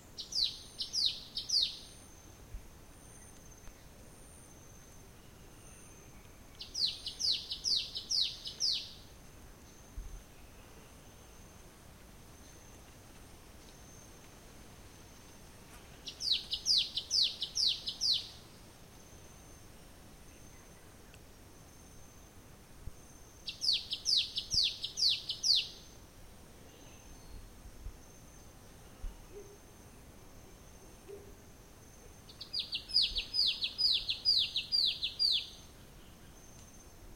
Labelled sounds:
Polynesian Triller (Lalage maculosa)
- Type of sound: call